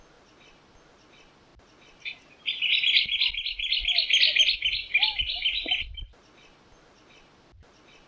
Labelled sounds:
Mountain Bamboo Partridge (Bambusicola fytchii)
- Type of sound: call
- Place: Khonoma, Nagaland, India
- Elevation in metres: 2600
- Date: 2019-02-17 06:25